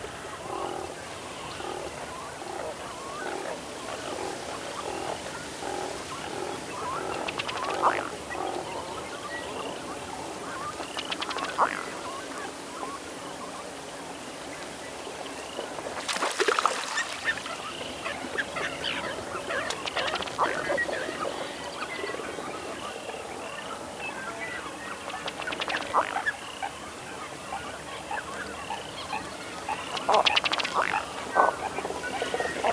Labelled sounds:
Ruddy Duck (Oxyura jamaicensis)
- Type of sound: call